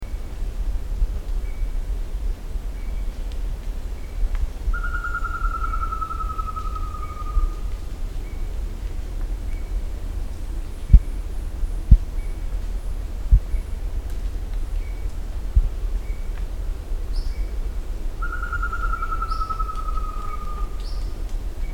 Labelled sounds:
Amazonian Pygmy Owl (Glaucidium hardyi)
- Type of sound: song
- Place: Alta Floresta, MT, Brazil
- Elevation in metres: 290
- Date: 2006-04-11 11:00
- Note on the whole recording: not seen